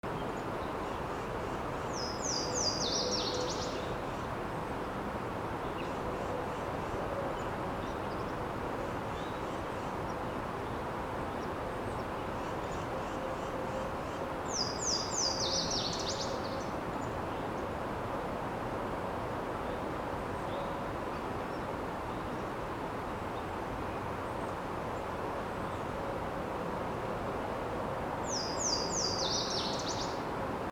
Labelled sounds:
Louisiana Waterthrush (Parkesia motacilla)
- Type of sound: song
- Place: Wildcat Falls Conservation Area, Merrimack, Hillsborough County, New Hampshire, United States
- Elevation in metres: 50
- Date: 2019-05-13 14:00
- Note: Bird seen from across a river, walking along a fallen snag on the bank of the river